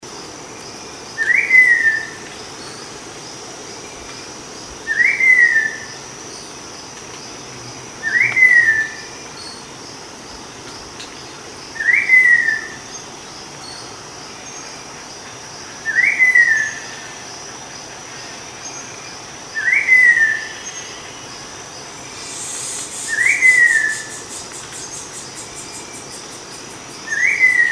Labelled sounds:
Slate-colored Grosbeak (Saltator grossus)
- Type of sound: canto
- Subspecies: grossus
- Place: Zona Rural, Parecis-RO, Rondônia, Brazil
- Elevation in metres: 325
- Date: 2013-12-02 06:30